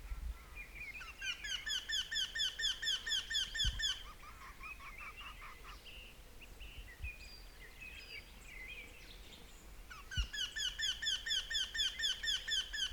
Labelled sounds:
Eurasian Wryneck (Jynx torquilla)